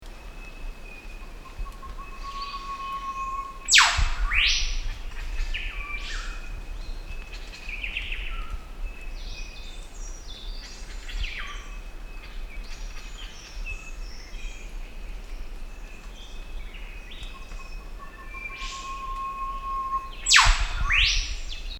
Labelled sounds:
Eastern Whipbird (Psophodes olivaceus)
- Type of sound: duet
- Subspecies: lateralis
- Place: Mt Lewis, Atherton Tableland, Qld, Australia
- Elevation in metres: 1000